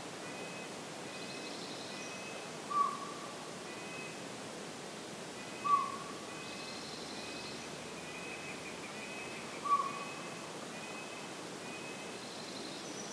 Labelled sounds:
Northern Pygmy Owl (Glaucidium californicum)
- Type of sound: call